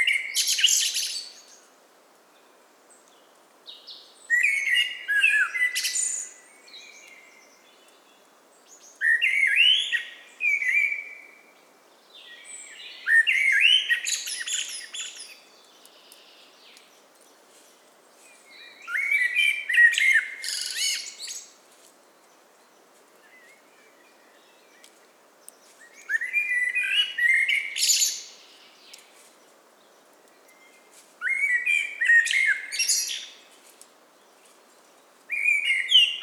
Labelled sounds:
Common Blackbird (Turdus merula)
- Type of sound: song